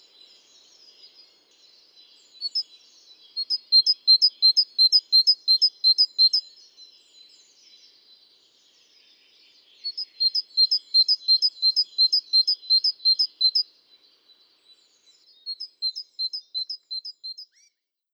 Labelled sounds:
Great Tit (Parus major)
- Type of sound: song